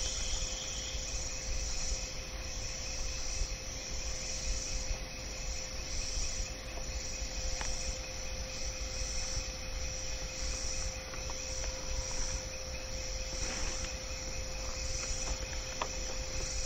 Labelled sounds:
Three-striped Poison Frog (Ameerega trivittata)